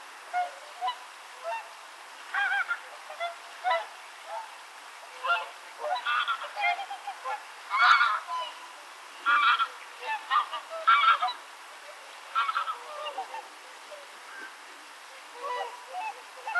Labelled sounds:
Whooper Swan (Cygnus cygnus)